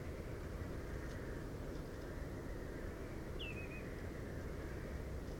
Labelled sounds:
Common Redshank (Tringa totanus)
- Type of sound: nocturnal flight call
- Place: Saint-Junien, Haute-Vienne, Nouvelle-Aquitaine, France
- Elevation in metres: 220
- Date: 2023-04-27 04:32